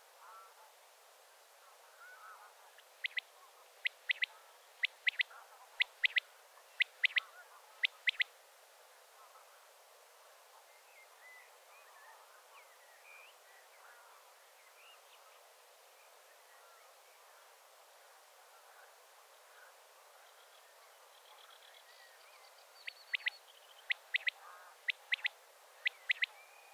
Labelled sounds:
Common Quail (Coturnix coturnix)
- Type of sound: song